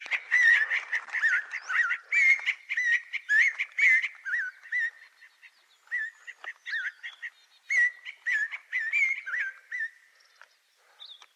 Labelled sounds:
Giant Laughingthrush (Ianthocincla maxima)
- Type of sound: song
- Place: Qinghai; Nanqian Forest, China
- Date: 2005-06-12
- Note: Previously published on AVoCet as AV4212. Certainty: not specifically indicated; recordist normally sees birds recorded and indicates if any question. GPS: Threatened Birds of Asia. Habitat: in coniferous forest. high- and low-pass filtering